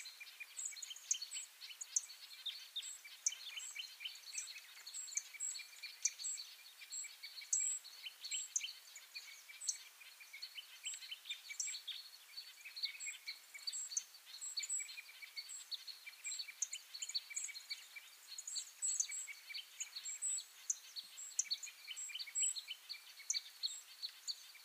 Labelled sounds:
Red Crossbill (Loxia curvirostra)